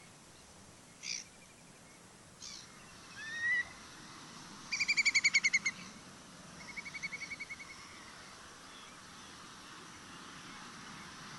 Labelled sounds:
Eurasian Whimbrel (Numenius phaeopus)
- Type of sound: nocturnal flight call
- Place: Coddstown, Wexford, County Wexford, Ireland
- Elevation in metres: 0
- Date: 2022-04-28 00:00